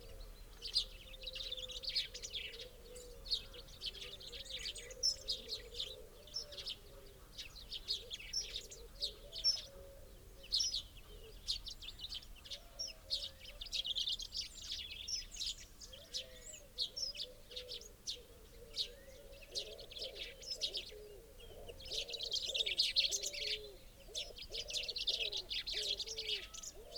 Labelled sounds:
Eurasian Tree Sparrow (Passer montanus)
- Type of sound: call